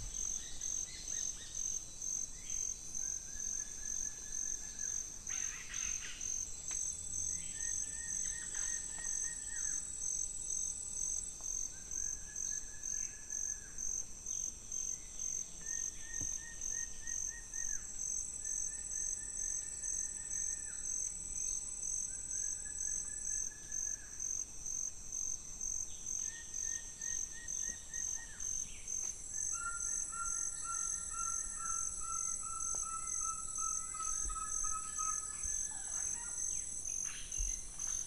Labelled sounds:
Rusty-belted Tapaculo (Liosceles thoracicus)
- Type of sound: song